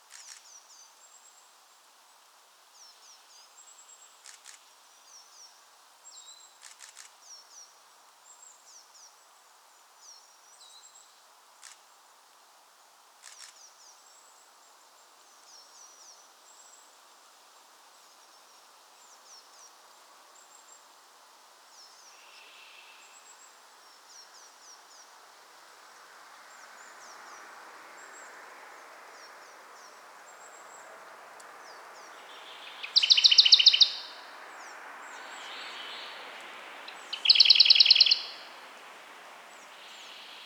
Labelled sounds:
Radde's Warbler (Phylloscopus schwarzi)
- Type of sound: song